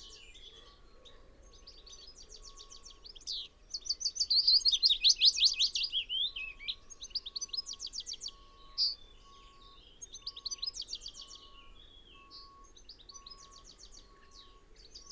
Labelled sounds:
Willow Warbler (Phylloscopus trochilus)
- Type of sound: song